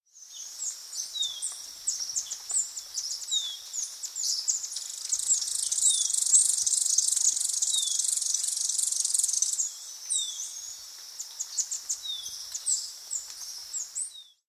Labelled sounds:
Equatorial Greytail (Xenerpestes singularis)
- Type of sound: song
- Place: Abra Patricia road, San Martín, Peru
- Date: 2007-12-31 14:55
- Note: ID certainty 100%. (Archiv. tape 524 side A track 64 seq. A)